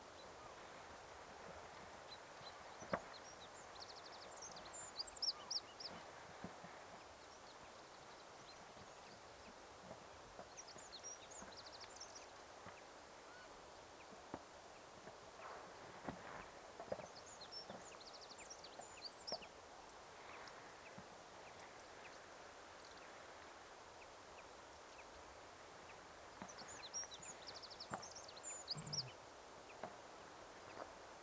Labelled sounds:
Eurasian Wren (Troglodytes troglodytes)
- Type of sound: song